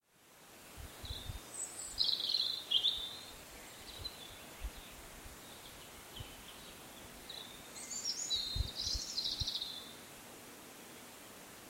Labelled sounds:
European Robin (Erithacus rubecula)
- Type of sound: song
- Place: Opština Plužine, Montenegro
- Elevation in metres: 1400
- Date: 2018-04-29 10:00